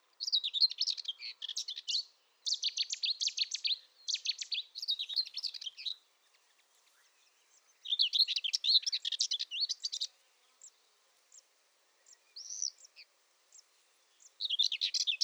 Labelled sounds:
Common Whitethroat (Curruca communis)
- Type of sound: song
- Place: Arrondissement de Bernay (near Saint-Sulpice-de-Grimbouville), Eure, Normandy, France
- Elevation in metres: 0
- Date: 2022-05-16 15:50